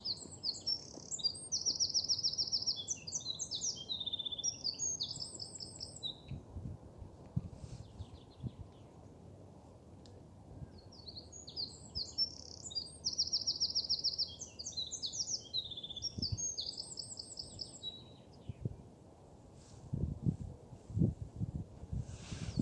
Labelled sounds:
Eurasian Wren (Troglodytes troglodytes)
- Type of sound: song
- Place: Stockholm, Stockholm Municipality, Stockholms län, Sweden
- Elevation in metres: 10
- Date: 2022-04-13 13:15